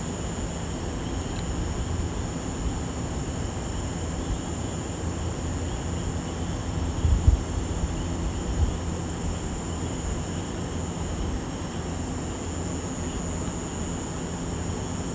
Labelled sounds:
Puerto Rican Red-eyed Frog (Eleutherodactylus antillensis)